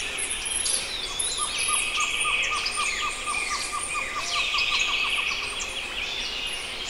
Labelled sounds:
Great Antshrike (Taraba major)
- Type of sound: song
- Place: Bonampak, Chiapas, Mexico
- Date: 2003-04-10 06:45
- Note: ID certainty 100%. (Archiv. tape 163 side B track 11 seq. B)